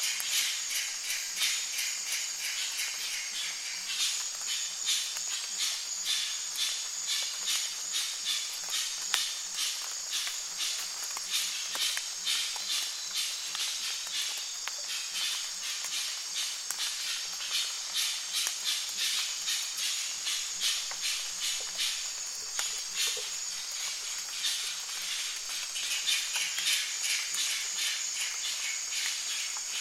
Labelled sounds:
Grey-winged Trumpeter (Psophia crepitans)
- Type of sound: call